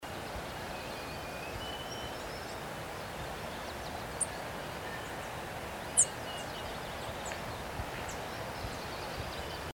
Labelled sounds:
Rainbow Starfrontlet (Coeligena iris)
- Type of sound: flight call
- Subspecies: hesperus
- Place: Azuay: upper Yunguilla Valley, Ecuador
- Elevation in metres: 1650
- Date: 2009-03-08